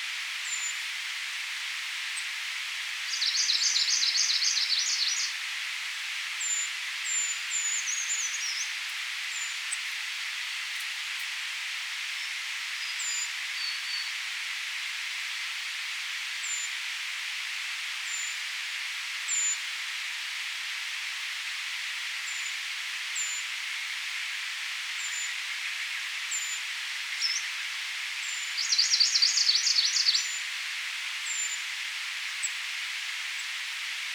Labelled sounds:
Hodgson's Treecreeper (Certhia hodgsoni)